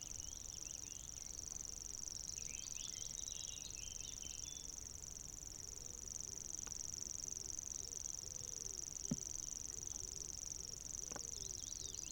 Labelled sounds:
Common Grasshopper Warbler (Locustella naevia)
- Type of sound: song